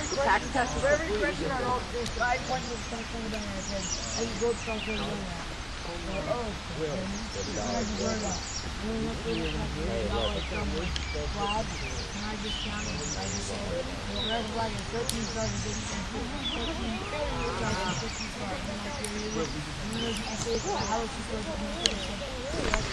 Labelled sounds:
American Redstart (Setophaga ruticilla)
- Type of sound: song